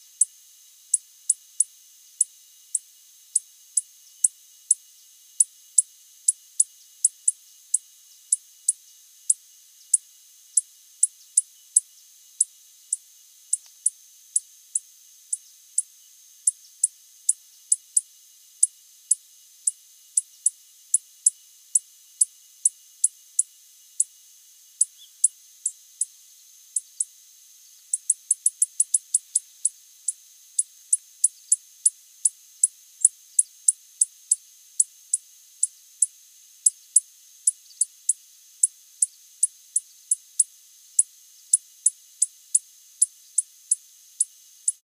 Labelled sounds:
Tucuman Mountain Finch (Poospiza baeri)
- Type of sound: call